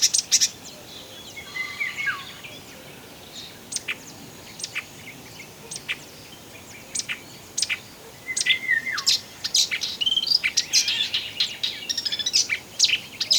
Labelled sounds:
Marsh Warbler (Acrocephalus palustris)
- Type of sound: song